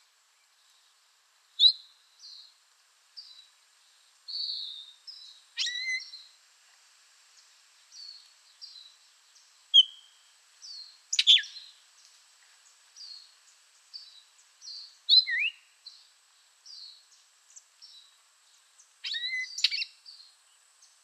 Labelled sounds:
Hooded Oriole (Icterus cucullatus)